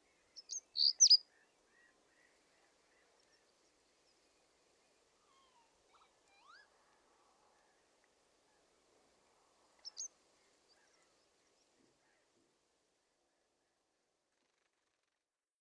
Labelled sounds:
Dunnock (Prunella modularis)
- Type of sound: song